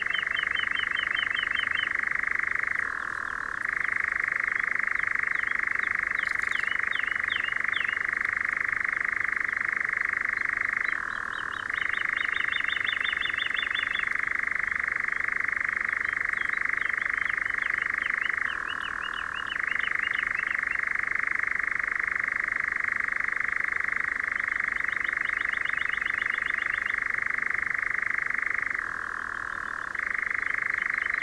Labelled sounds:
European Nightjar (Caprimulgus europaeus)
- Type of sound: song